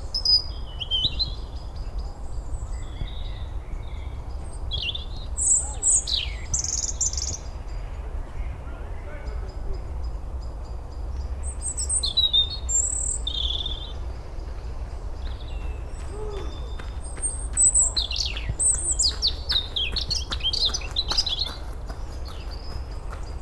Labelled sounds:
European Robin (Erithacus rubecula)
- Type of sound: song